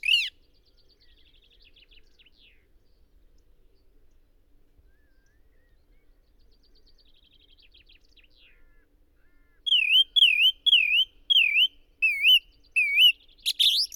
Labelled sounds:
Song Thrush (Turdus philomelos)
- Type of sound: song